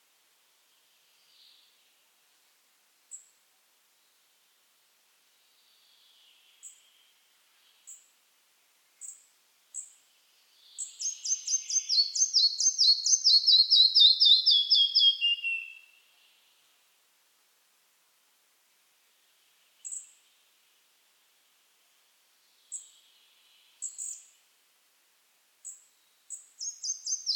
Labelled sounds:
Red-breasted Flycatcher (Ficedula parva)
- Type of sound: song